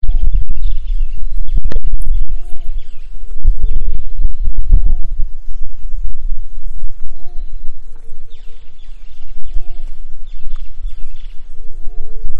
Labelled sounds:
Grey-headed Dove (Leptotila plumbeiceps)
- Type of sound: call
- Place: Pedro Ernandez Ruiz, Gómez Farías, Tamaulipas, Mexico
- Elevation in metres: 360
- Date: 2023-04-13 18:00